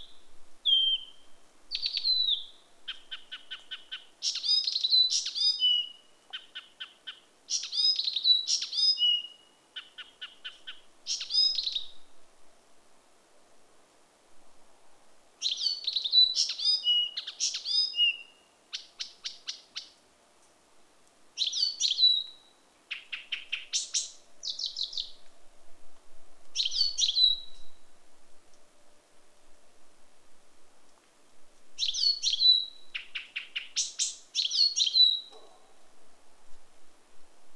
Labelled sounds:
Blyth's Reed Warbler (Acrocephalus dumetorum)